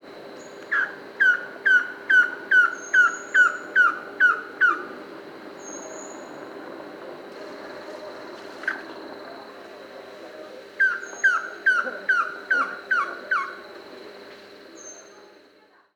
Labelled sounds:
Red-headed Trogon (Harpactes erythrocephalus)
- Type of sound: song
- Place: Phong Nha-Ke Bang National Park, Bo Trach District, Quang Binh province, Vietnam
- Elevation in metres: 260
- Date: 2013-01-13 12:36